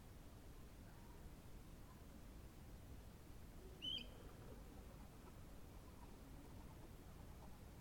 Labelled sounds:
European Golden Plover (Pluvialis apricaria)
- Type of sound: nocturnal flight call
- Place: Great Britain (near Nafferton), East Riding of Yorkshire, England, United Kingdom
- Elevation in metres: 10
- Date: 2020-11-09 21:01
- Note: Another clear Golden Plover call with harmonic bands, directly over the mic